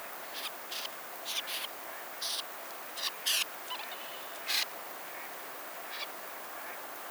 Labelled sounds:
Common Snipe (Gallinago gallinago)
- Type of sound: flight call
- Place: Gif-sur-Yvette, Essonne, Île-de-France, France
- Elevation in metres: 70
- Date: 2020-03-01 19:00